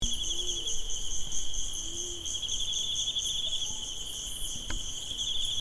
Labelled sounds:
Band-tailed Pigeon (Patagioenas fasciata)
- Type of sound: song
- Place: Andes, Heliconia, Antioquia, Colombia
- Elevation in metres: 1900
- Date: 2017-07-02 08:30
- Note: I heard at least two individuals on forest interior, rpobably from canopy. Recording distance was 30 meters is my guess